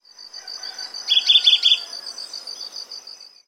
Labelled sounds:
Orange-bellied Euphonia (Euphonia xanthogaster)
- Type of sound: call
- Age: adult
- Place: Memorias del Bosque, Alejandría, Antioquia, Colombia
- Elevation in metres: 1700
- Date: 2020-04-14 08:26